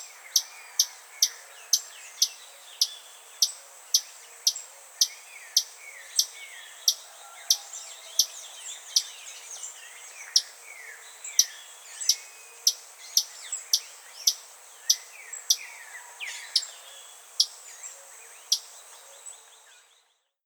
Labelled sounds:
Common Tody-Flycatcher (Todirostrum cinereum)
- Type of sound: call, song
- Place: Mana Dulce, Cundinamarca, Colombia
- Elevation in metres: 380
- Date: 2020-04-10 16:00